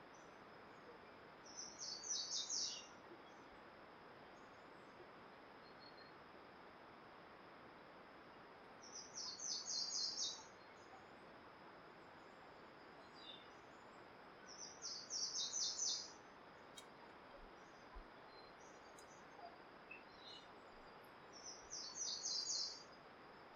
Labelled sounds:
Slate-throated Whitestart (Myioborus miniatus)
- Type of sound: song
- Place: Miguelito Pipeline Rd., Cochabamba dept., Bolivia
- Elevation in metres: 1700
- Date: 2021-04-03 07:18